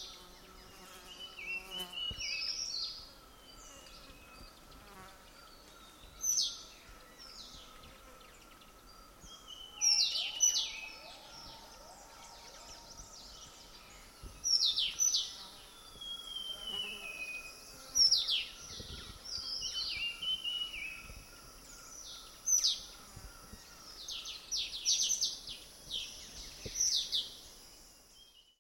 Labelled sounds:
Whiskered Yuhina (Yuhina flavicollis)
- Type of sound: call